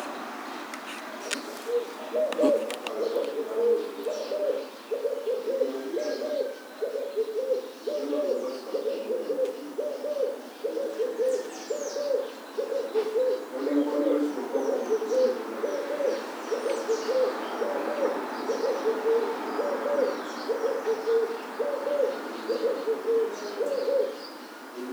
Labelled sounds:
Red-eyed Dove (Streptopelia semitorquata)
- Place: Arusha, Arusha Urban, Arusha Region, Tanzania
- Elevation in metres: 1200
- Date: 2023-04-24 07:00